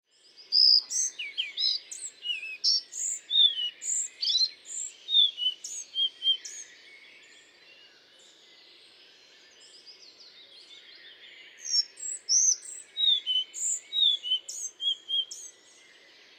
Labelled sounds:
Collared Flycatcher (Ficedula albicollis)
- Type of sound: song
- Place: Horns kungsgård, Öland, Sweden
- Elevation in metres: 10
- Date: 2018-05-27 09:19